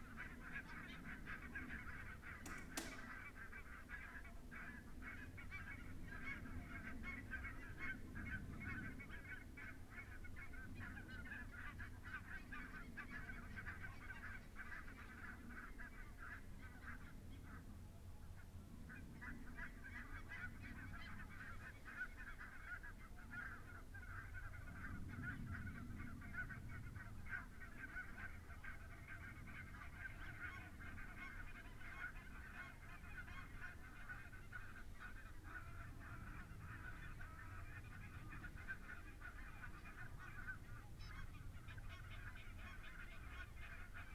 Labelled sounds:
Barnacle Goose (Branta leucopsis)
- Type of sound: call